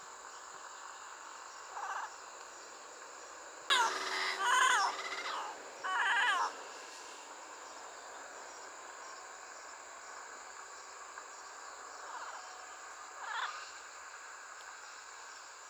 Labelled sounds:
Yellow-headed Amazon (Amazona oratrix)
- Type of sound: call